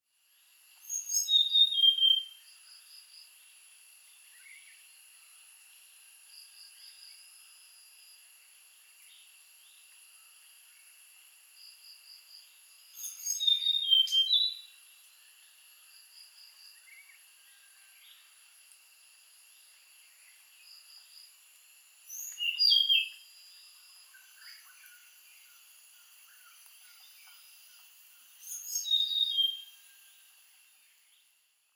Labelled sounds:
Hainan Blue Flycatcher (Cyornis hainanus)
- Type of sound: song
- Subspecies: hainanus
- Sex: male
- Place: Cool Pool, Na Pavan, Bolikhamsai, Laos
- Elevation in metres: 420
- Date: 2023-06-04 06:30
- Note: In response to playback of its own song; same as XC807356